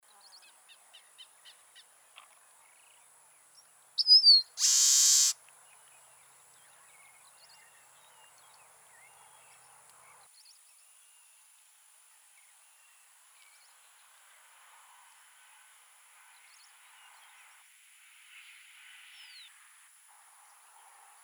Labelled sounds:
Red-breasted Blackbird (Leistes militaris)
- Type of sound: song
- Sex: male
- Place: Reserva Patevaca, Finca Pastora, Arauca, Colombia
- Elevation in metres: 130
- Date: 2022-11-06 15:25